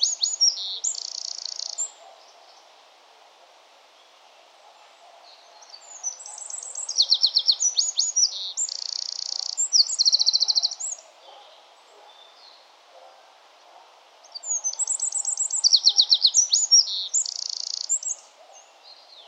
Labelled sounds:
Eurasian Wren (Troglodytes troglodytes)
- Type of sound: song